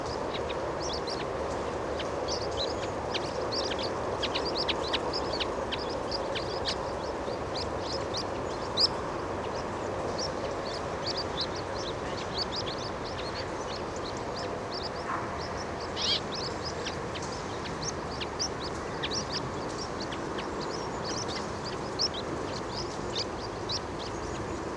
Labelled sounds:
Brambling (Fringilla montifringilla)
- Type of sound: flight call
- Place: Gif-sur-Yvette, Essonne, Île-de-France, France
- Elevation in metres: 70
- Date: 2019-11-23 18:00